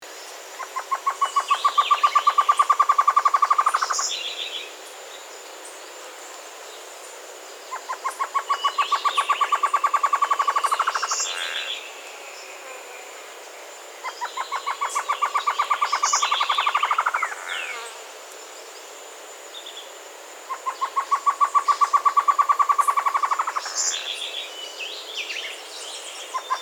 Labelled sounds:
Great Antshrike (Taraba major)
- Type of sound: song
- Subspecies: transandeanus
- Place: Ayampe, Manabi, Ecuador
- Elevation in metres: 5
- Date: 2007-12-30 10:30